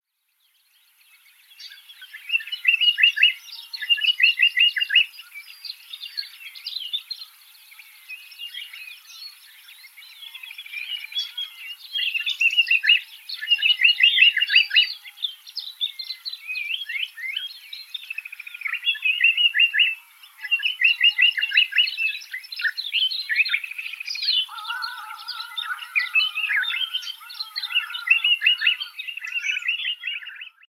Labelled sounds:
African Paradise Flycatcher (Terpsiphone viridis)
- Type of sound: call, children playing
- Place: City of Matlosana (near Klerksdorp), Southern DC, North West, South Africa
- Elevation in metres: 1400
- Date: 2021-11-20 05:00